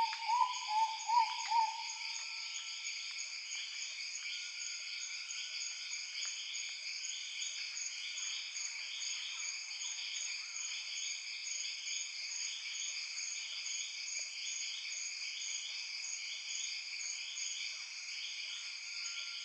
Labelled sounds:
Spotted Antpitta (Hylopezus macularius)
- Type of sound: song